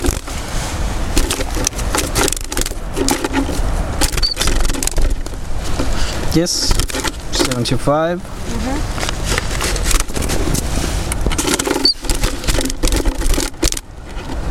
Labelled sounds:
Common Chiffchaff (Phylloscopus collybita)
- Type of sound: call
- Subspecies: tristis
- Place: Kabeltromlebakken, Grenen, Skagen, Fredrikshavn Kommune, Denmark
- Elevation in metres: 5
- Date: 2021-10-25 10:00
- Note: Bird calling twice in hand during ringing